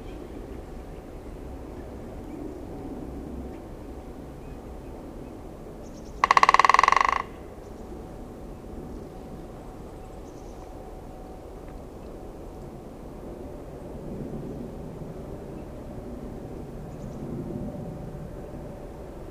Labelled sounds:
Great Spotted Woodpecker (Dendrocopos major)
- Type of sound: drumming